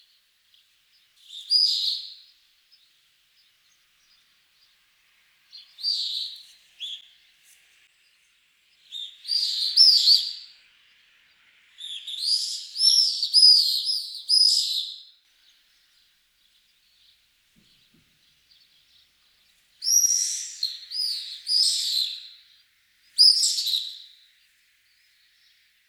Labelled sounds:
Pallid Swift (Apus pallidus)
- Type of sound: call, flight call
- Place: Coria del Río, Sevilla, Spain
- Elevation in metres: 0
- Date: 2018-06-03 10:00
- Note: Near their nesting sites